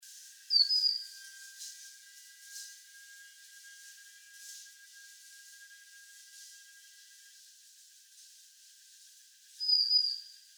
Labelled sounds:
Scrub Euphonia (Euphonia affinis)
- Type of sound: call
- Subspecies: affinis
- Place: Paval, Chiapas, Mexico
- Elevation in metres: 800
- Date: 2015-03-28 14:54